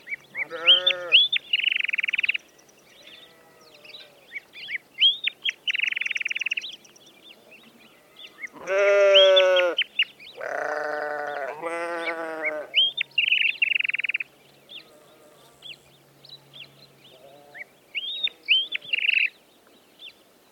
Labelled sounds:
Chestnut-vented Warbler (Curruca subcoerulea)
- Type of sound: call
- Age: adult
- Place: Emthanjeni Local Municipality, Bo-Karoo, Northern Cape, South Africa
- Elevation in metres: 1300
- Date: 2020-10-16 06:30
- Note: Calling near Karoo farm homestead